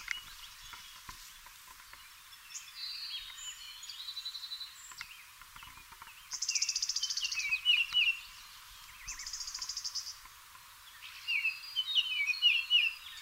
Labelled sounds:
Baltimore Oriole (Icterus galbula)
- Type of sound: song